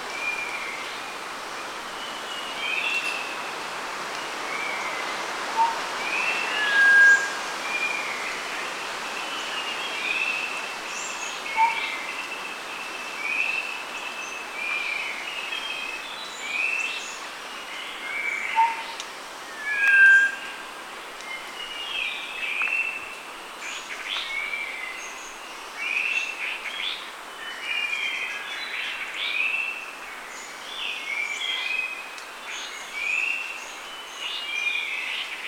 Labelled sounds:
Black-fronted Bushshrike (Chlorophoneus nigrifrons)
- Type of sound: song